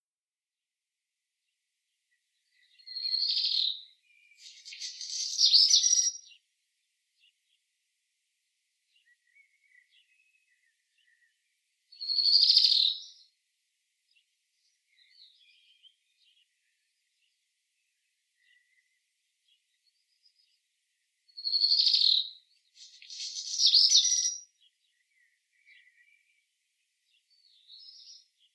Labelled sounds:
Black Redstart (Phoenicurus ochruros)
- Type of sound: song
- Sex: male
- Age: adult
- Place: Neuve-Église, Bas-Rhin, Alsace, France
- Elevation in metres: 300
- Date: 2014-04-26 05:30